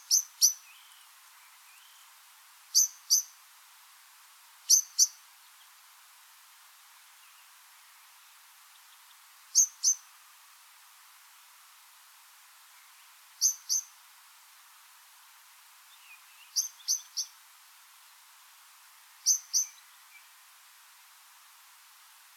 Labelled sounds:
Common Blackbird (Turdus merula)